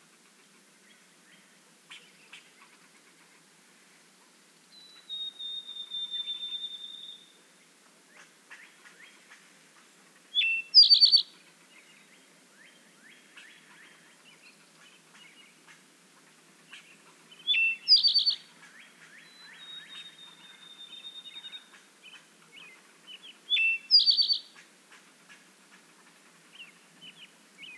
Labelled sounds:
Eastern Towhee (Pipilo erythrophthalmus)